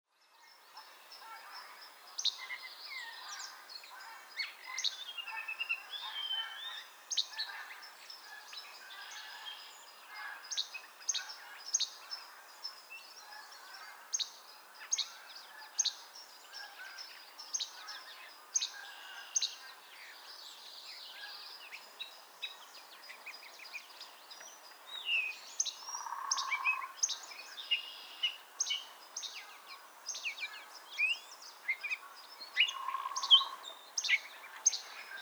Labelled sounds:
Grey Catbird (Dumetella carolinensis)
- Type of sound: song
- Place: Réserve nationale de faune du cap Tourmente, La Côte-de-Beaupré, Québec, Canada
- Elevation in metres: 0
- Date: 2015-05-17 08:43
- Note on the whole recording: Presumably same individual featured in XC298360. Habitat: shrubland, mature deciduous forest